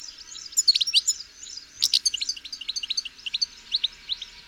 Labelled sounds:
European Goldfinch (Carduelis carduelis)
- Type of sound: song
- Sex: male
- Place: Emek Hulah, Tzfat, North District, Israel
- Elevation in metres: 60
- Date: 2019-03-26 09:00